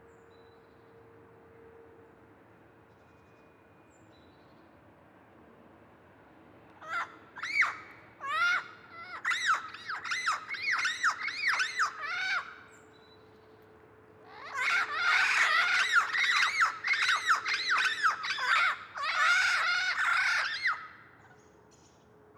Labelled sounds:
Yellow-headed Amazon (Amazona oratrix)
- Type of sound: call